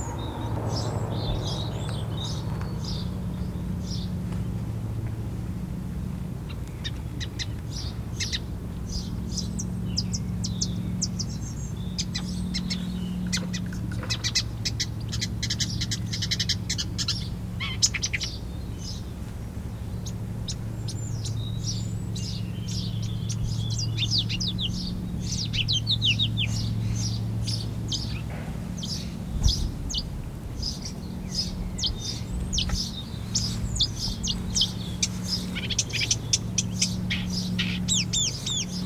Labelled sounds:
Marsh Warbler (Acrocephalus palustris)
- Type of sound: song